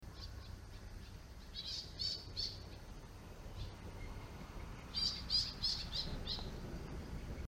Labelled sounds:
Ashy Woodswallow (Artamus fuscus)
- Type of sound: call
- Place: Khao Yai National Park, Nakhon Ratchasima, Thailand
- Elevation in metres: 750
- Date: 2018-07-15 11:48